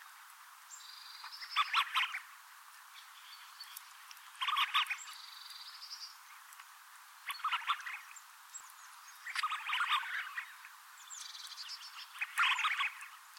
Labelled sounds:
Tufted Duck (Aythya fuligula)